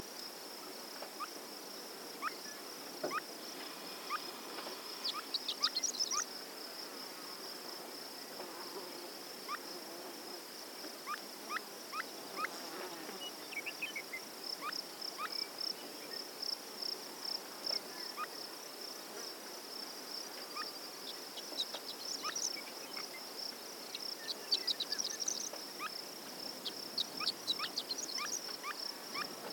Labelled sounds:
Mountain Plover (Charadrius montanus)
- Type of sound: call
- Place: Kiowa County, Colorado, United States
- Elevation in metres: 1000
- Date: 2006-06-08 13:30